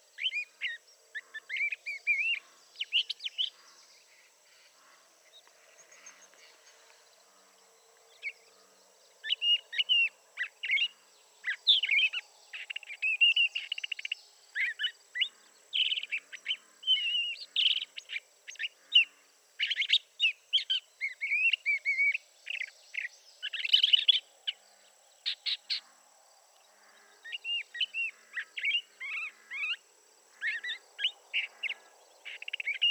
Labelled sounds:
Crissal Thrasher (Toxostoma crissale)